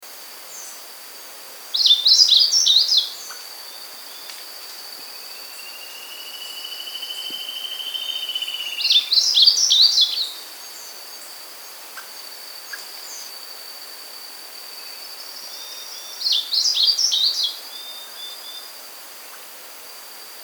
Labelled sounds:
Blackish-blue Seedeater (Amaurospiza moesta)
- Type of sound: song
- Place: Campo Mourão, Paraná., Brazil
- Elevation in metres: 640
- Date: 2012-06-17 17:10